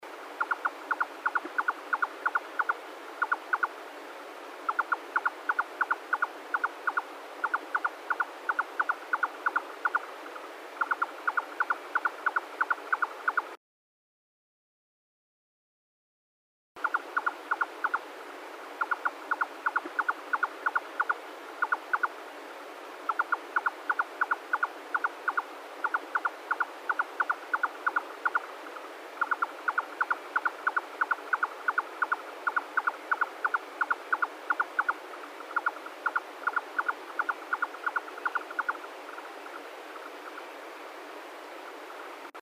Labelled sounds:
Red-necked Nightjar (Caprimulgus ruficollis)
- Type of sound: song
- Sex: male
- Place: dehesa la atalaya, coria del río, sevilla, andalucía, Spain
- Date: 2015-07-29
- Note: Dos cortes de un macho cantando. El terreno consiste en un mosaico de cultivos de cereal ya recolectados, olivar, pinar y algunos otros árboles y matorrales